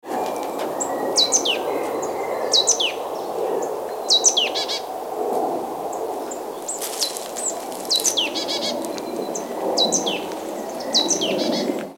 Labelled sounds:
Marsh Tit (Poecile palustris)
- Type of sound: call
- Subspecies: palustris
- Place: Ranmore Common, Dorking, Surrey, United Kingdom
- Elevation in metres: 200